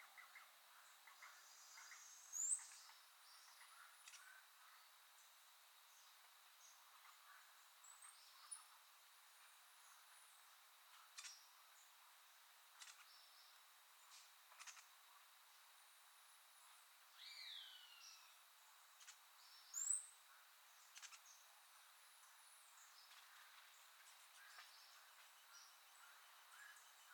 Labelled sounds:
Orange-breasted Fruiteater (Pipreola jucunda)
- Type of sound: call